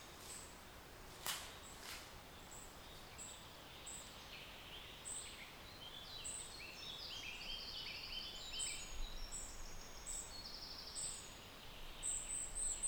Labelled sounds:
Red-breasted Flycatcher (Ficedula parva)
- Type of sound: song